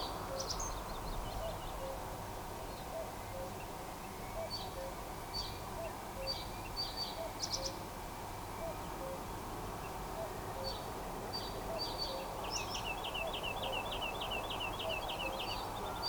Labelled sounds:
Common Reed Bunting (Emberiza schoeniclus)
- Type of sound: song